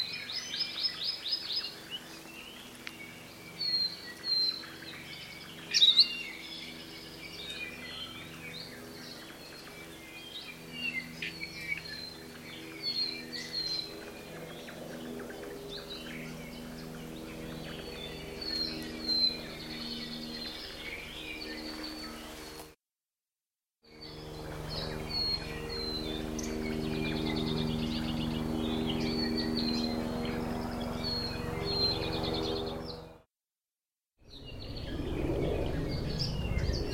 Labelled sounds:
Hawaii Akepa (Loxops coccineus)
- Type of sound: call